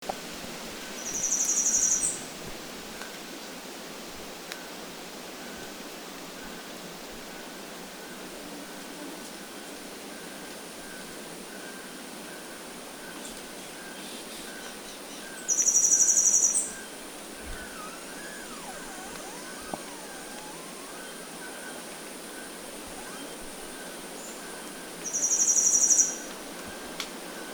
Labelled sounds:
Temminck's Seedeater (Sporophila falcirostris)
- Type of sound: song
- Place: São Miguel Arcanjo, São Paulo, Brazil
- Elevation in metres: 800
- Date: 2014-10-19 11:00
- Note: FCF01349 - Fonoteca Casa da Floresta